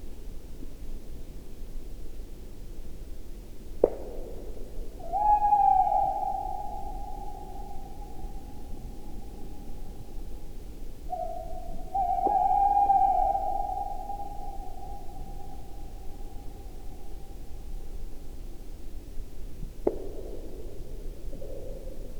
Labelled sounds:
Tawny Owl (Strix aluco)
- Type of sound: song